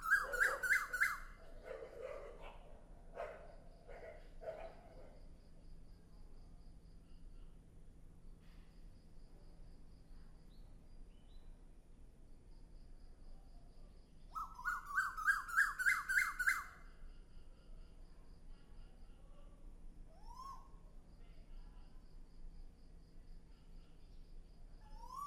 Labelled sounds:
Asian Koel (Eudynamys scolopaceus)